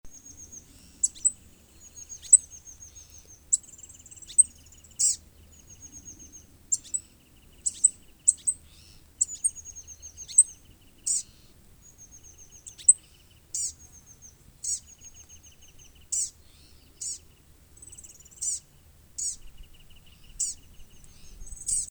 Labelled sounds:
Blue-grey Gnatcatcher (Polioptila caerulea)
- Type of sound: call, song
- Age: adult
- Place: NF Road 626, Mt Ord, near Sunflower, Maricopa Co, Arizona, United States
- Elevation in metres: 1800
- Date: 2019-04-13 10:00
- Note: Pair of blue-gray gnatcatchers singing/calling